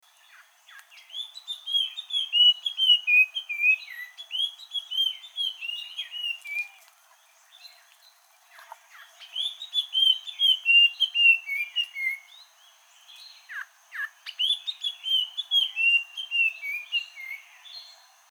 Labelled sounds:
Puff-throated Babbler (Pellorneum ruficeps)
- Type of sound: call, song
- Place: Maem (near Bicholim), North Goa, Goa, India
- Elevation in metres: 30
- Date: 2014-02-05 17:42